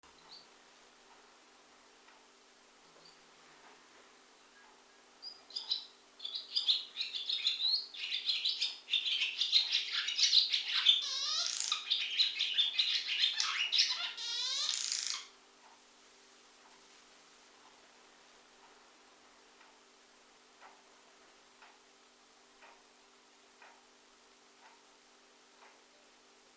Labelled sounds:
Barn Swallow (Hirundo rustica)
- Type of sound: call, flight call, song
- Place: chiclana, cádiz, andalucía, Spain
- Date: 2017-02-27